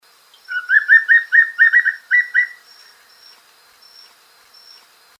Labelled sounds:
Wing-barred Piprites (Piprites chloris)
- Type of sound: song
- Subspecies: tschudii
- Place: Quebrada Mishquiyacu, Moyobamba, Peru
- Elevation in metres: 1600
- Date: 2010-12-25